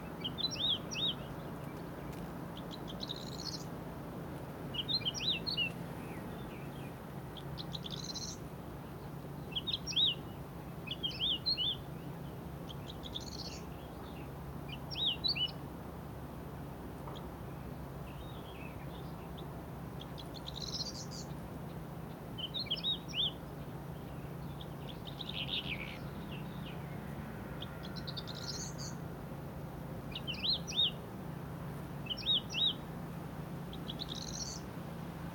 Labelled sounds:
Whinchat (Saxicola rubetra)
- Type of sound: imitation, song
- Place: Geschinen, Goms, Wallis, Switzerland
- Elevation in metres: 1300
- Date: 2020-05-26 10:00
- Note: Mimicry of Corn Bunting (Emberiza calandra) and possibly of Black-headed Bunting (Emberiza melanocephala), two species that does not breed in this area